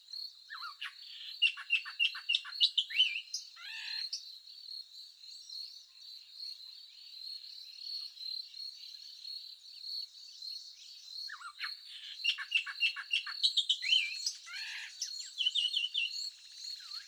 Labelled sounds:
Blue Mockingbird (Melanotis caerulescens)